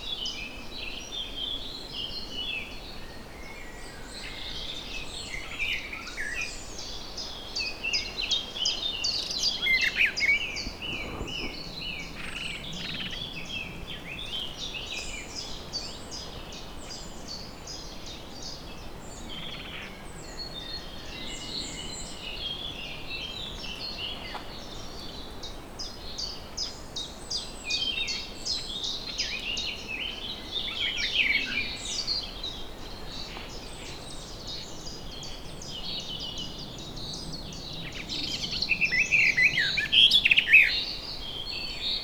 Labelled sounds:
Garden Warbler (Sylvia borin)
- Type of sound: song